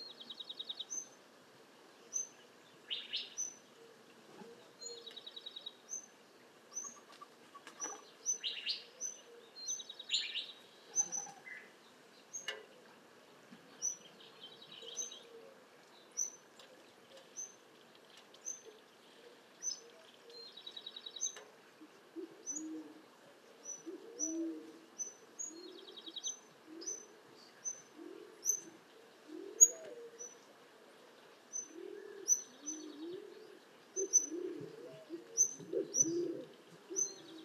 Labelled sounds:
Band-tailed Pigeon (Patagioenas fasciata)